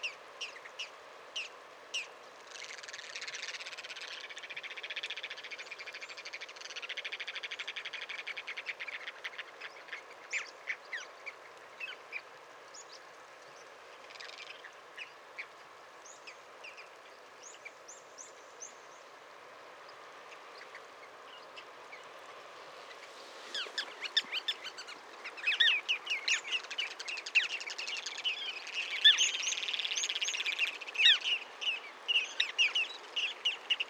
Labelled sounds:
Ruddy Turnstone (Arenaria interpres)